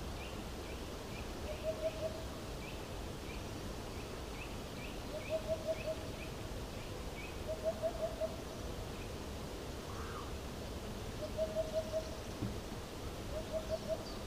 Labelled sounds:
Eurasian Hoopoe (Upupa epops)
- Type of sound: song